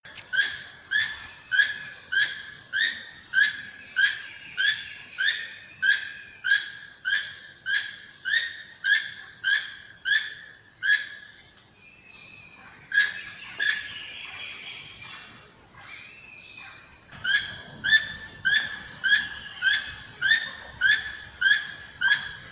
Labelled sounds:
Keel-billed Toucan (Ramphastos sulfuratus)
- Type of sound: song
- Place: Plantation Road, Panama Province, Panama
- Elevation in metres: 170
- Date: 2020-07-02 07:21